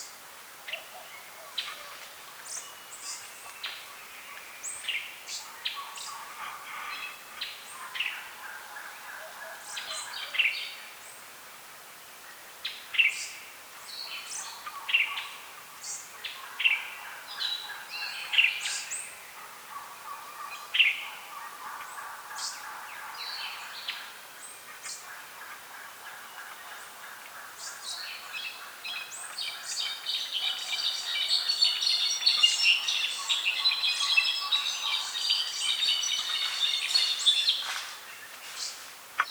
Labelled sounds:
Brown-backed Solitaire (Myadestes occidentalis)
- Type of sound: song